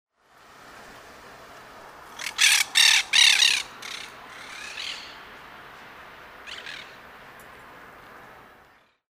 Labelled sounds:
Monk Parakeet (Myiopsitta monachus)
- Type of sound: flight call
- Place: stakeout Monk Parakeets, Gilbert, Maricopa County, Arizona, United States
- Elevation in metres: 380
- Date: 2018-01-12 13:44